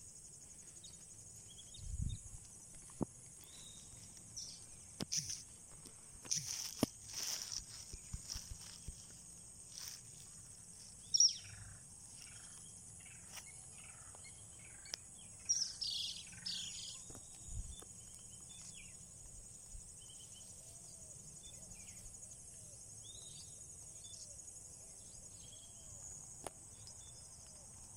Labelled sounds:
Social Flycatcher (Myiozetetes similis)